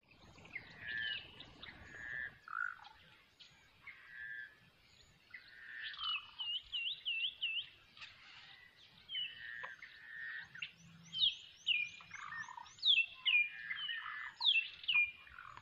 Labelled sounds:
Brubru (Nilaus afer)
- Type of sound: call
- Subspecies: massaicus
- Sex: male
- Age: adult
- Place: Road past Amboseli sopa lodge, Amboseli Np, Kenya
- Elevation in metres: 1300
- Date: 2022-05-14 8:16
- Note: drawn out call from an individual in acacia woodlands